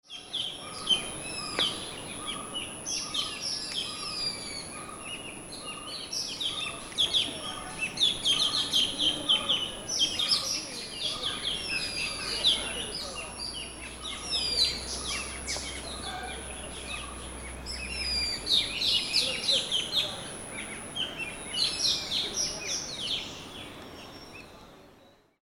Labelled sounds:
Square-tailed Bulbul (Hypsipetes ganeesa)
- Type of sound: call, song
- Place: Idukki, Kerala, India
- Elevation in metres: 1500
- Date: 2014-11-30 12:30
- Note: Group of approximately 15 birds in one of the bigger trees of the Shola forest